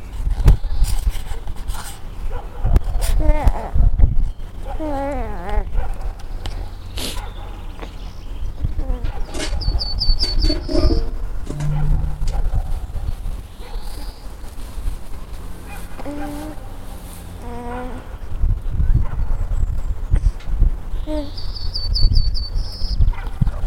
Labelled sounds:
Yellowhammer (Emberiza citrinella)
- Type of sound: song